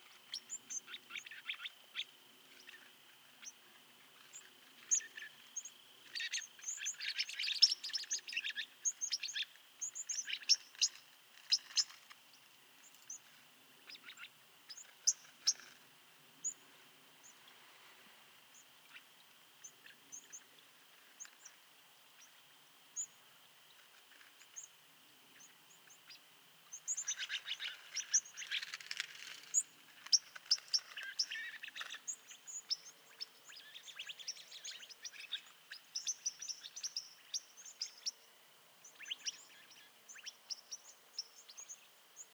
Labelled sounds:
Curve-billed Thrasher (Toxostoma curvirostre)
- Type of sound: call